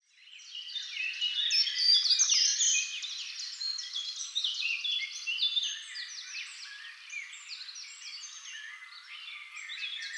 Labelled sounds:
Short-toed Treecreeper (Certhia brachydactyla)
- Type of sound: song
- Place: Hanover Region (near Wunstorf), Lower Saxony, Germany
- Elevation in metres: 40
- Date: 2022-05-15 06:30